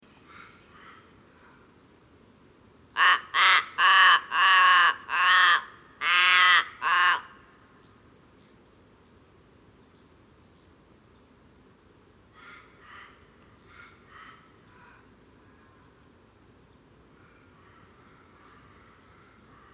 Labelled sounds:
Forest Raven (Corvus tasmanicus)
- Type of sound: call
- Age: adult
- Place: Sheffield, Kentish Council, Tasmania, Australia
- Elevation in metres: 260
- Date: 2020-06-10 08:30